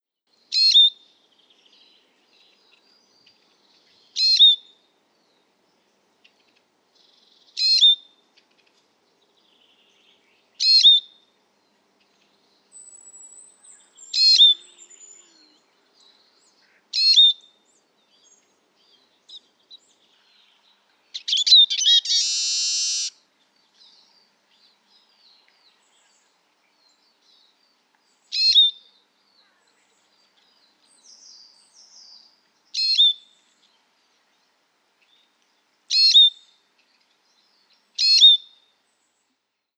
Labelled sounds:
Eurasian Siskin (Spinus spinus)
- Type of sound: call
- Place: Baggböle, Umeå, Västerbottens län, Sweden
- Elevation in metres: 10
- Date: 2022-03-27 08:00